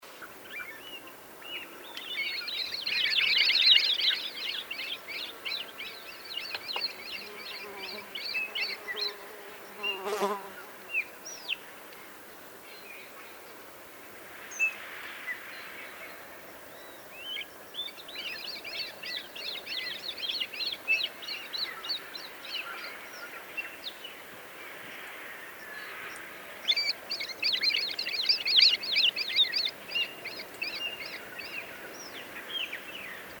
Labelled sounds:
Biscutate Swift (Streptoprocne biscutata)
- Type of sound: flight call
- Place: Serra da Capivara National Park, state of Piauí, Brazil
- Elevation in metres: 0
- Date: 2003-07-16 16:32
- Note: caatinga - flock of 20-30 birds circling high up